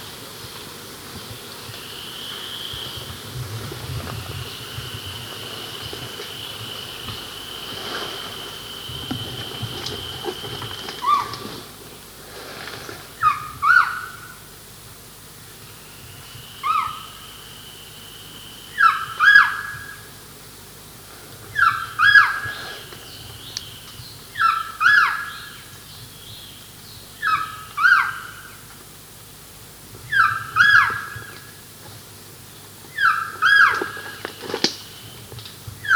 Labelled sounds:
Crested Quetzal (Pharomachrus antisianus)
- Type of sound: song